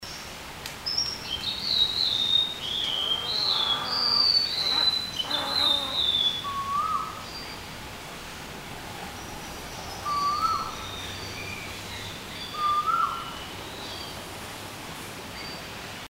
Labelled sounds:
Golden-bellied Gerygone (Gerygone sulphurea)
- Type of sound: song
- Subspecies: sulphurea
- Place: King Project, Phetchaburi, Thailand
- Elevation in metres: 2
- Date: 2012-01-23
- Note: plenty of these here in the mangroves